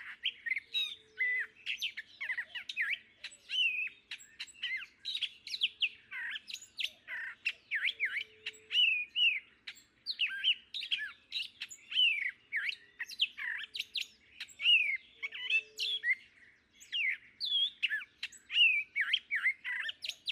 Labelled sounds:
Long-billed Thrasher (Toxostoma longirostre)
- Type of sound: song